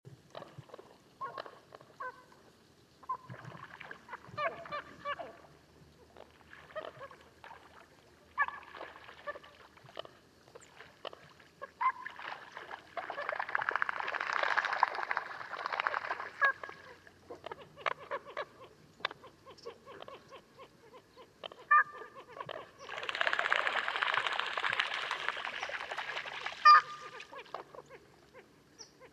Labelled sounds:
Pied-billed Grebe (Podilymbus podiceps)
- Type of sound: alarm call, call, interaction calls
- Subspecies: podiceps
- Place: San Bernardino National Wildlife Refuge, Cochise County, Arizona, United States
- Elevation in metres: 1100
- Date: 2020-10-04 14:28